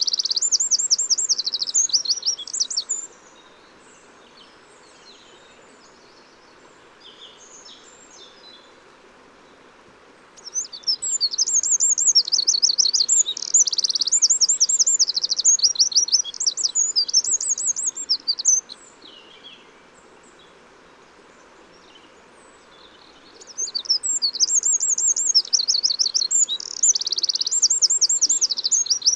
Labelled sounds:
Eurasian Wren (Troglodytes troglodytes)
- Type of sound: song